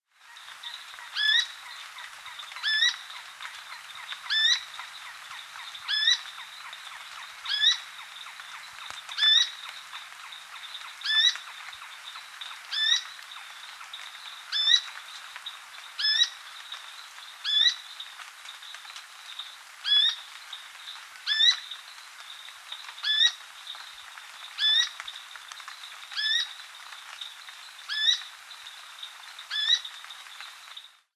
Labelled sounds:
Rufous Spinetail (Synallaxis unirufa)
- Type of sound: song
- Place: Abra Patricia road, San Martín, Peru
- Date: 2007-12-29 08:45
- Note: ID certainty 100%. (Archiv. tape 523 side A track 97 seq. A)